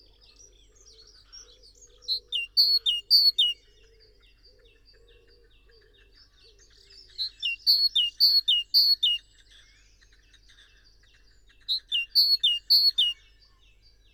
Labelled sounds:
Great Tit (Parus major)